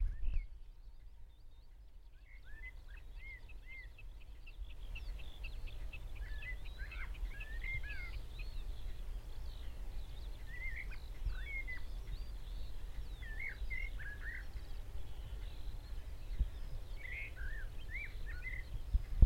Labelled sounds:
Common Blackbird (Turdus merula)
- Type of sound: song
- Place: Gmina Rydzyna, leszczyński, wielkopolskie, Poland
- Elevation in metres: 80
- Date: 2017-03-26 06:00